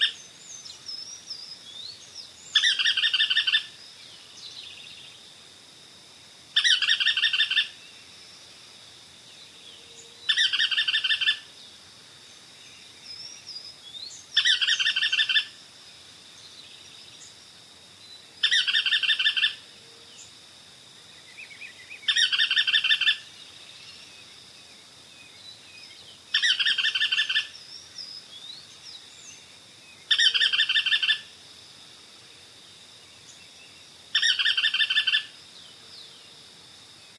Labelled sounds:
White-eyed Foliage-gleaner (Automolus leucophthalmus)
- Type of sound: song